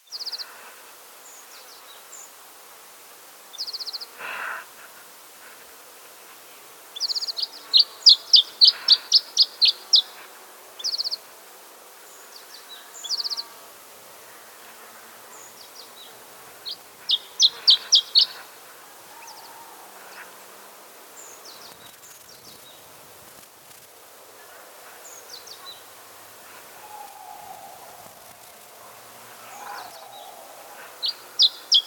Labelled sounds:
Canary Islands Chiffchaff (Phylloscopus canariensis)
- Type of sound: call, song
- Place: Isora (near Adeje), Santa Cruz de Tenerife, Canarias, Spain
- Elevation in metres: 2100
- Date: 2017-04-09 13:10